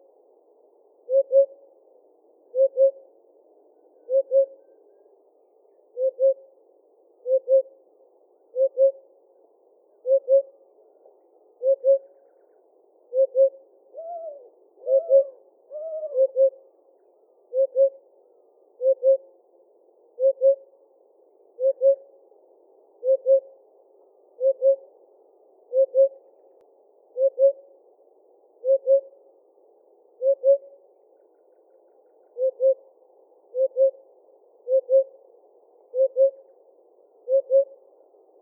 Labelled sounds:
Eurasian Hoopoe (Upupa epops)
- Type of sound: song